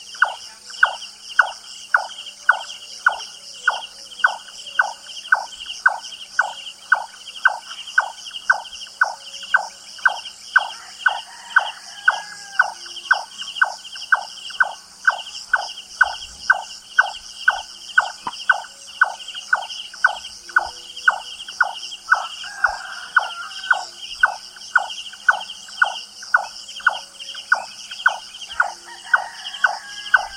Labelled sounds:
Large-tailed Nightjar (Caprimulgus macrurus)
- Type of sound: song